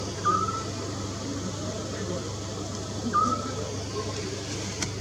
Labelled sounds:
Eurasian Scops Owl (Otus scops)
- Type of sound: call
- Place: Constantine, Constantine Province, Algeria
- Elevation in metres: 600
- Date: 2018-06-02 21:16
- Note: Cris dans le square à Saint Jean